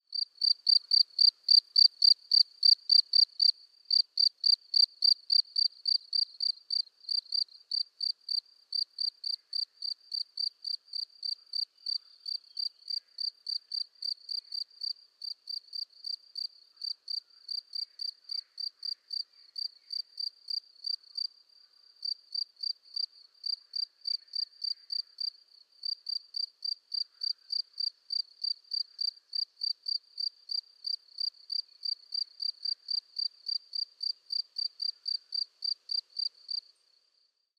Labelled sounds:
Field Cricket (Gryllus campestris)
- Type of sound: song
- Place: Arrondissement de Condom (near Montréal), Gers, Occitanie, France
- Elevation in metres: 150
- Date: 2021-04-25 22:30